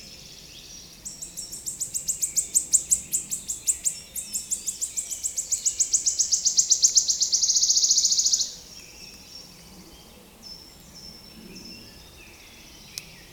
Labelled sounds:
Wood Warbler (Phylloscopus sibilatrix)